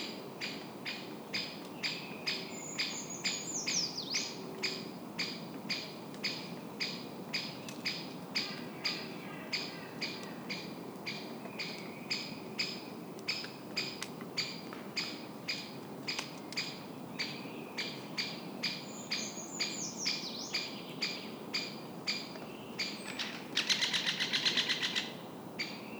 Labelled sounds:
Great Spotted Woodpecker (Dendrocopos major)